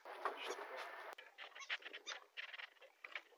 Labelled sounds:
Sabine's Gull (Xema sabini)
- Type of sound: flight call
- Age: adult
- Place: Bay of Biscay (near Hoëdic), Morbihan, Brittany, France
- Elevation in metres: -30
- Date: 2021-09-11 15:30
- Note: adult birds taking flight (compil of 3 calls)